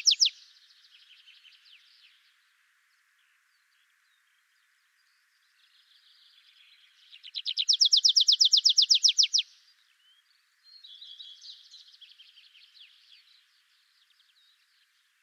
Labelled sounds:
Tree Pipit (Anthus trivialis)
- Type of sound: song